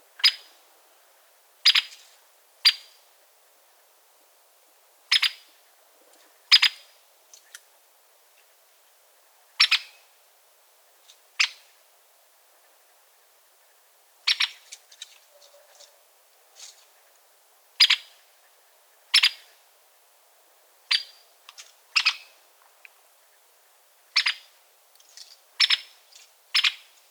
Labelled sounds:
White-headed Woodpecker (Leuconotopicus albolarvatus)
- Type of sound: call